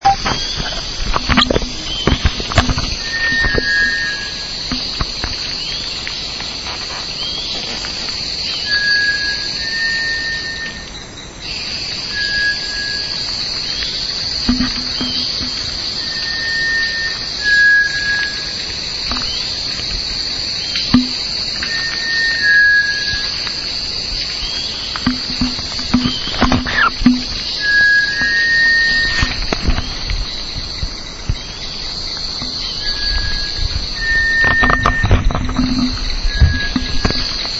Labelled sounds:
Cinereous Tinamou (Crypturellus cinereus)
- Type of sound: call, song
- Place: Roura, Cacao, bourg, French Guiana
- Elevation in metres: 20
- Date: 2013-06-19 16:30